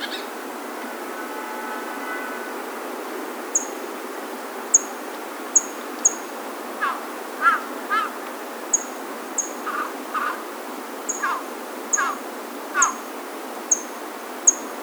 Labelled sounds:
Sichuan Jay (Perisoreus internigrans)